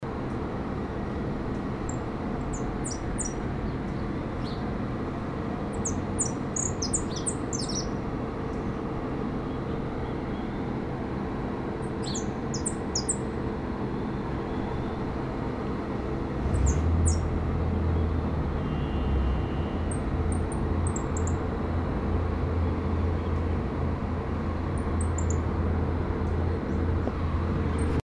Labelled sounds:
Saffron Finch (Sicalis flaveola)
- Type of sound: song
- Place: Tilcara, Ruta 9, Jujuy, Argentina
- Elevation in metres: 2500
- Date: 2012-02-12 09:00